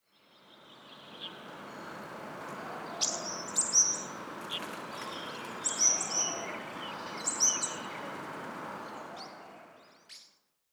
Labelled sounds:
Japanese Tit (Parus minor)
- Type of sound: call
- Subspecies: minor
- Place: Tianlin Community, Shanghai, China
- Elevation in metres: 10
- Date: 2022-12-08 07:20